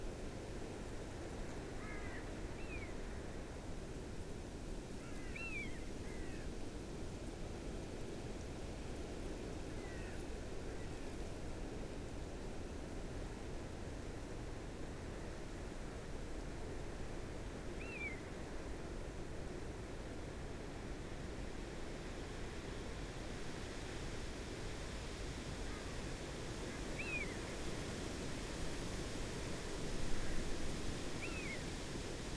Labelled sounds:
Common Buzzard (Buteo buteo)
- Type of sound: call, flight call
- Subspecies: buteo
- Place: Ryedale District (near West Lutton), North Yorkshire, England, United Kingdom
- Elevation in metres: 90
- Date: 2021-10-24 07:49